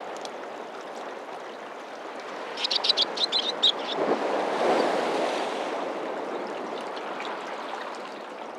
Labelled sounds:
Purple Sandpiper (Calidris maritima)
- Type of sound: call
- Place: Filey Brigg, North Yorkshire, England, United Kingdom
- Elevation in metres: 0
- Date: 1981-01-28 10:30
- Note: taking flight from rocky shore in waves